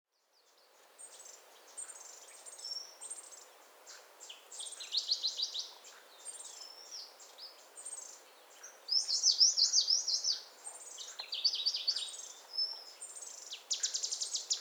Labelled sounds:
Lady Amherst's Pheasant (Chrysolophus amherstiae)
- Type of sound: call, duet, song
- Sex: female, male
- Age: adult
- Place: Wu Wei Temple, Dali, Yunnan, China
- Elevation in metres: 2300
- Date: 2021-07-19 17:02
- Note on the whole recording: Zoom H1n perhaps a pair of birds were calling to each other, male's song started at 02:54